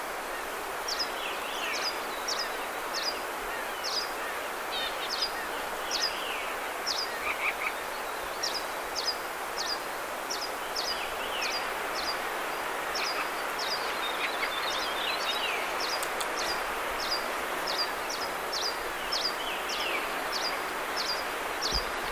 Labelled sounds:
Greenish Warbler (Phylloscopus trochiloides)
- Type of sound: call, song
- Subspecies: obscuratus
- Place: Bei Zha Forest Reserve, Qinghai, China
- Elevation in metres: 4000
- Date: 2014-07-08 14:30